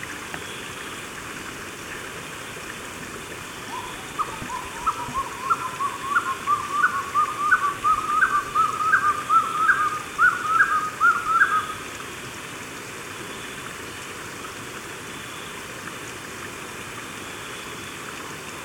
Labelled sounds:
Lyre-tailed Nightjar (Uropsalis lyra)
- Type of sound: song